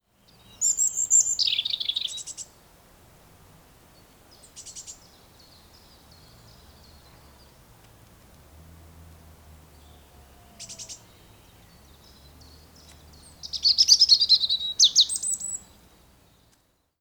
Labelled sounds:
European Robin (Erithacus rubecula)
- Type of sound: song
- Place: Fridefont, Cantal, Auvergne Rhône-Alpes, France
- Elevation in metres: 850
- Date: 2016-04-10 11:15